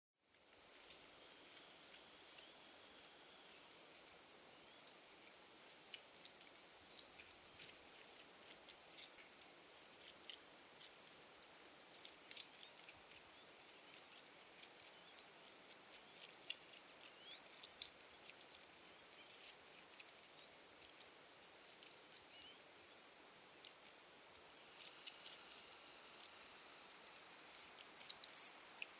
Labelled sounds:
Brown Creeper (Certhia americana)
- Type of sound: call, flight call
- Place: Forest Road 152 area, off of Gunflint Trail, Superior National Forest (near Grand Marais), Cook County, Minnesota, United States
- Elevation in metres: 550
- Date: 2014-10-26 10:07
- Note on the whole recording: on pine tree trunk, flight at end of recording